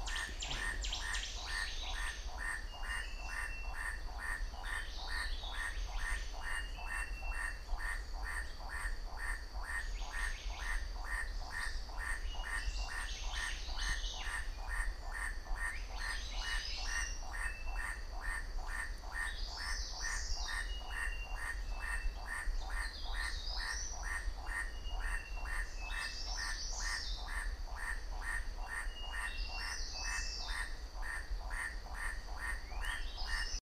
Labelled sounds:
White-striped Forest Rail (Rallicula leucospila)